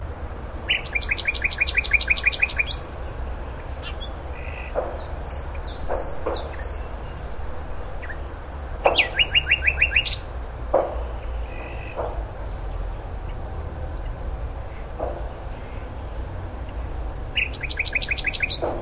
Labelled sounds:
Common Nightingale (Luscinia megarhynchos)
- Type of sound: song
- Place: Oostduinen, Meijendel, Den Haag, Netherlands
- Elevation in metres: 0
- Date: 2011-04-25 15:20